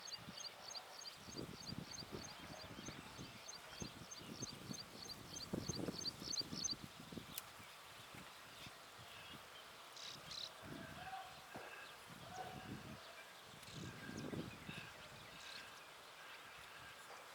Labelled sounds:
Graceful Prinia (Prinia gracilis)
- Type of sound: song
- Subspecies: hufufae
- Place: Barbar, Al-Muḥāfaẓat aš-Šamālīyah, Bahrain
- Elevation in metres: 0
- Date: 2022-01-08 11:00